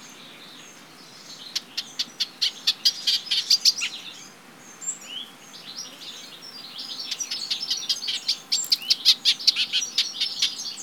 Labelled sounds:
Western Olivaceous Warbler (Iduna opaca)